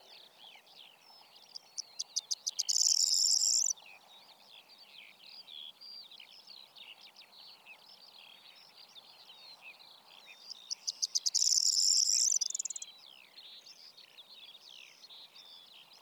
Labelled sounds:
Corn Bunting (Emberiza calandra)
- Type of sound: song
- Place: Bessaparski Hills, Pazardzhik, Bulgaria
- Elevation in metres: 270
- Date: 2022-05-05 08:07
- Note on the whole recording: First bird of two (second XC741754)